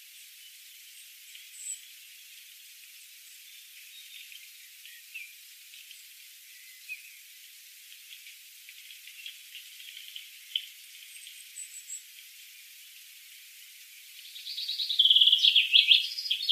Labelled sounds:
Common Firecrest (Regulus ignicapilla)